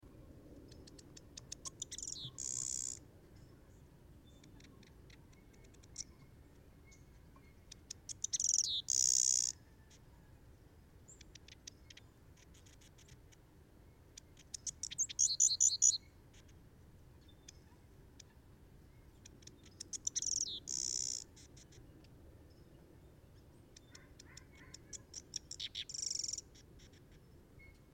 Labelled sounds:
Grass Wren (Cistothorus platensis)
- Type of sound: song
- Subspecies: tinnulus
- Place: Volcán El Pino, Mexico
- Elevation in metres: 2700
- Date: 2021-10-02 08:30